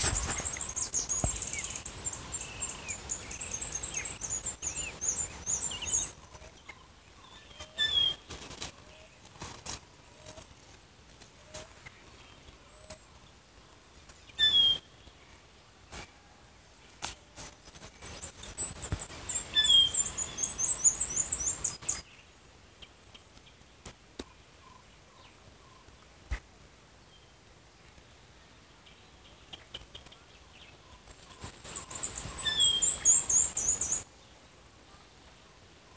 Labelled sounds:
Western Spindalis (Spindalis zena)
- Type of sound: song
- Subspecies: pretrei
- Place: Los Palacios, Pinar del Río, Cuba
- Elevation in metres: 70
- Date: 2017-03-22 12:13